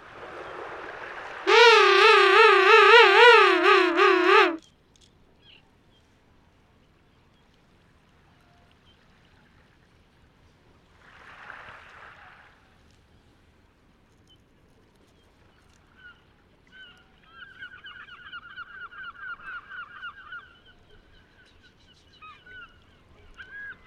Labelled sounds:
King Penguin (Aptenodytes patagonicus)
- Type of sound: song